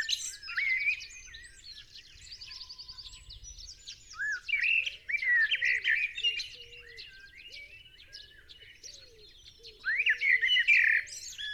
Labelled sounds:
Common Blackbird (Turdus merula)
- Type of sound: song